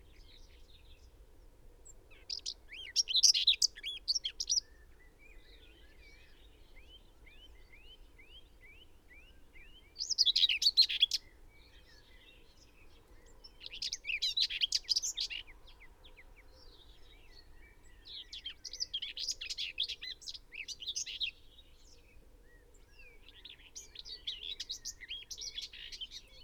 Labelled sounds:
Common Whitethroat (Curruca communis)
- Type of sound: song